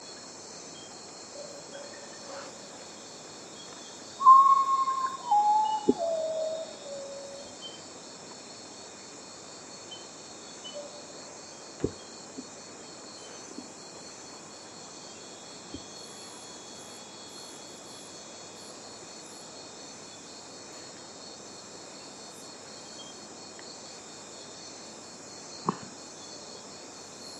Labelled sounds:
Common Potoo (Nyctibius griseus)
- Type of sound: song
- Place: Roura, Beauséjour, French Guiana
- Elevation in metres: 110
- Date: 2018-09-19 21:00